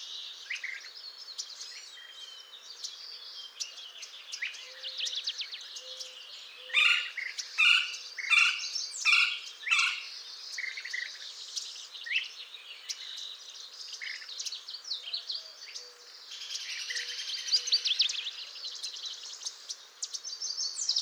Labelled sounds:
Northern Waterthrush (Parkesia noveboracensis)